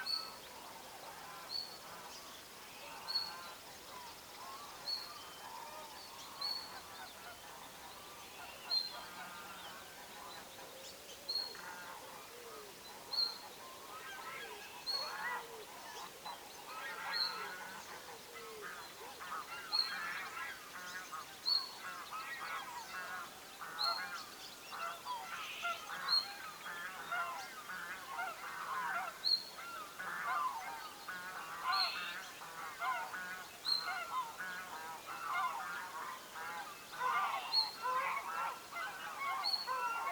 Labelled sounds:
Thrush Nightingale (Luscinia luscinia)
- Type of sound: alarm call